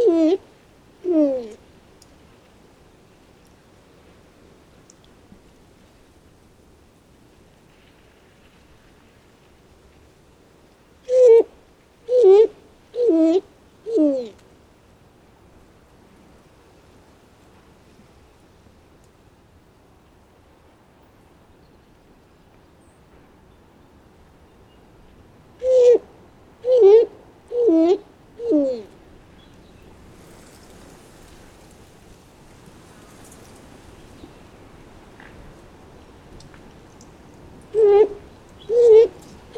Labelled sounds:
Lesser Roadrunner (Geococcyx velox)
- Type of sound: song